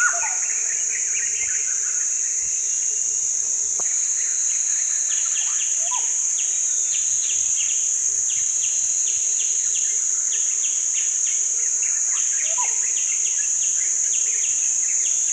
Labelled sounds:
Western Oriole (Oriolus brachyrynchus)
- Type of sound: song